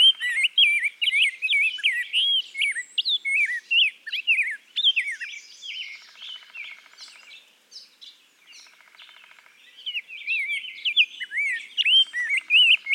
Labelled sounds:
Rose-breasted Grosbeak (Pheucticus ludovicianus)
- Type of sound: song